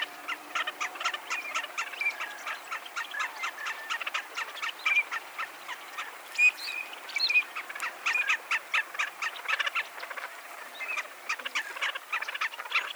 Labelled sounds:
Yellow-billed Teal (Anas flavirostris)